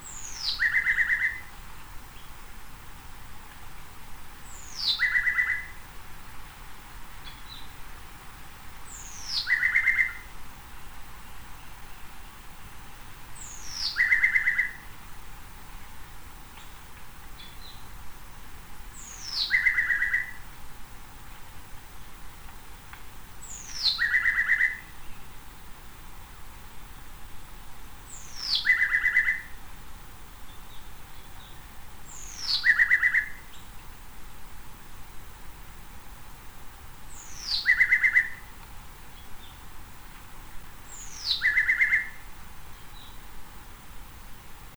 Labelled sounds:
White-breasted Wood Wren (Henicorhina leucosticta)
- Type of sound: song